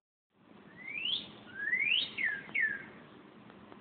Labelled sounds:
Northern Cardinal (Cardinalis cardinalis)
- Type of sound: song
- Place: Franklin, Milwaukee County, Wisconsin, United States
- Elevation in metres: 240
- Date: 2014-06-22 06:30
- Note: Haven't heard this call in the 1.5 years I've been here. Pretty neat sounding, but couldn't see anything due to the fog